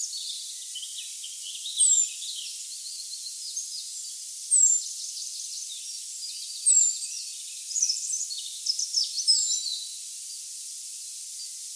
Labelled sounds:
European Robin (Erithacus rubecula)
- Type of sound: alarm call